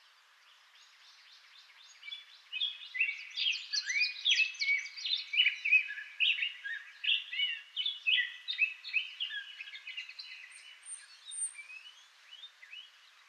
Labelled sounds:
Black-headed Grosbeak (Pheucticus melanocephalus)